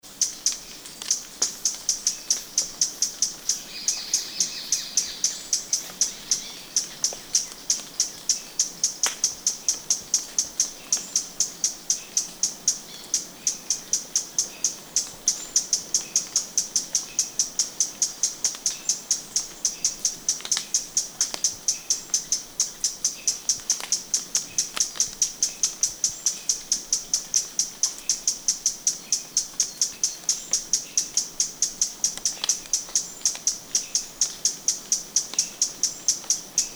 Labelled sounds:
Violet-capped Woodnymph (Thalurania glaucopis)
- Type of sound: canto
- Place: PE Intervales, Ribeirao Grande-SP, São Paulo, Brazil
- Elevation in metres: 950
- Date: 2017-03-21 16:50
- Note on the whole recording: remarks:Talvez um som de alarme; habitat:Mata Atlântica - altitude; recorder:Sony PCM-M10; microphone:Sennheiser ME-066; volume setting:6.; weather:Nublado